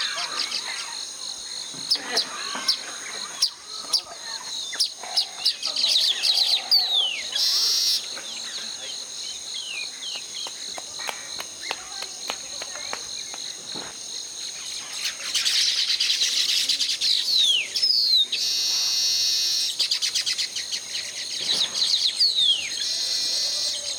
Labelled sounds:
Baya Weaver (Ploceus philippinus)
- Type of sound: call